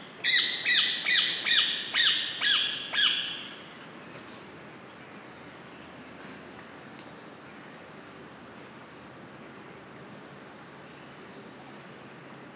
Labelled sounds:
Rose-ringed Parakeet (Psittacula krameri)
- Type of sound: call